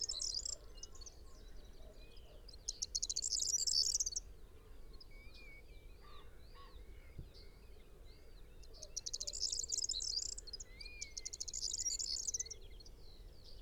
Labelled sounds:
Corn Bunting (Emberiza calandra)
- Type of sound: song
- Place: Ryedale District (near West Heslerton), North Yorkshire, England, United Kingdom
- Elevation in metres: 170
- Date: 2017-04-09 07:12